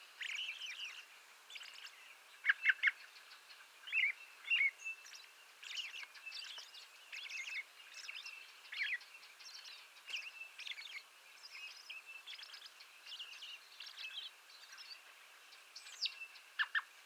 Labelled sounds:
American Robin (Turdus migratorius)